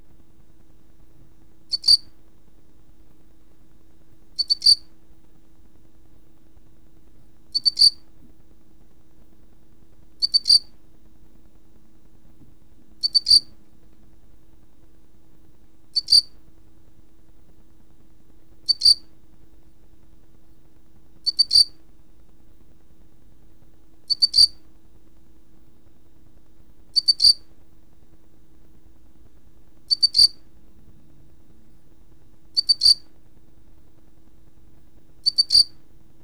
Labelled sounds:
Truljalia versicolor
- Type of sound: calling song
- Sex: male
- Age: adult
- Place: Chiang Mai, foothills of Doi Suthep, Huei Kaeo to Monthatarn Waterfall, Thailand
- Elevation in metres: 450
- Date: 1997-05-12 21:00
- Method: studio recording
- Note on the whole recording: Filename: 0856trul.wav; light: dark; tape no.: SO3/97; 2 vollstaendige Abendserien